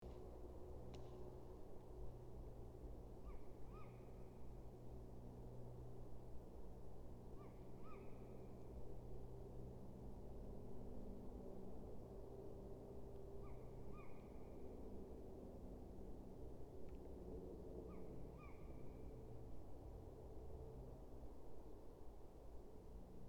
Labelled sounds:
Great Grey Owl (Strix nebulosa)
- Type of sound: call, song
- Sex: female, male
- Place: Uppland, Sweden
- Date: 2024-03-23 20:51
- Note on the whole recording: Hona spel 01:26.5